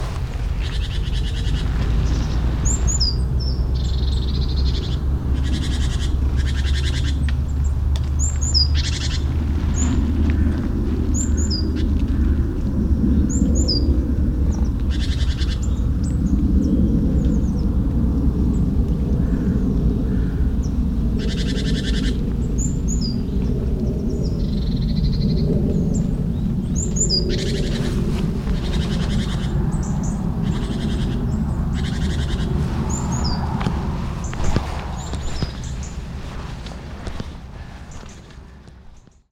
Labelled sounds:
Great Tit (Parus major)
- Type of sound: alarm call, call
- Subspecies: newtoni
- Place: Nansen Hill (Ventnor Downs), Isle of Wight, England, United Kingdom
- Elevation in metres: 170
- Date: 2023-09-11 08:00